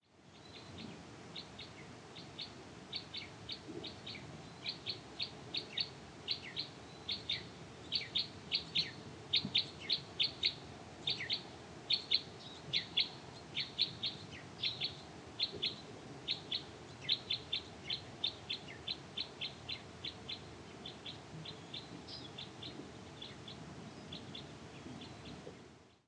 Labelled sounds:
Red Crossbill (Loxia curvirostra)
- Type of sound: flight call
- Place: Degersjön, Umeå Municipality, Västerbottens län, Sweden
- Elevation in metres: 50
- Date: 2022-04-01 06:00